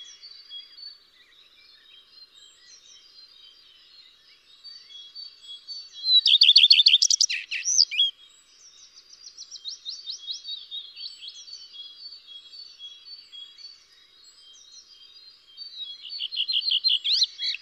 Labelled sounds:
Common Redstart (Phoenicurus phoenicurus)
- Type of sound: song